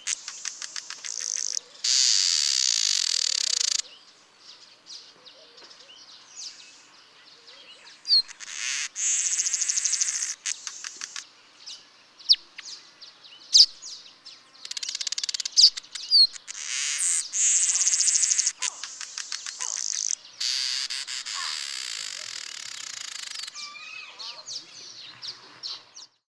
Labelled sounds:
Southern Masked Weaver (Ploceus velatus)
- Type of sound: song